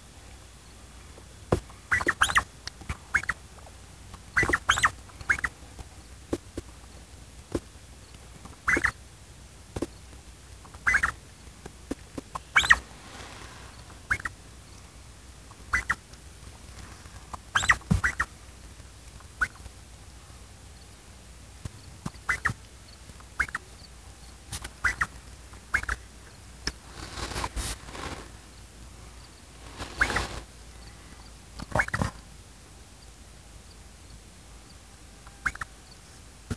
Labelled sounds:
Lichtenstein's Sandgrouse (Pterocles lichtensteinii)
- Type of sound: call